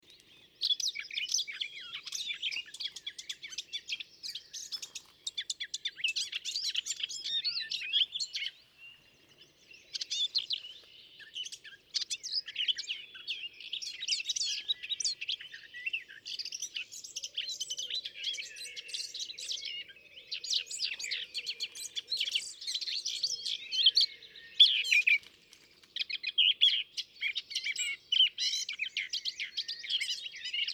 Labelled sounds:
Lesser Whitethroat (Curruca curruca)
- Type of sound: lekking/play
- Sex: female, male
- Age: adult
- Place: Helgøya, Ringsaker, Hedmark, Norway
- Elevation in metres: 280
- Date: 2021-05-14 07:07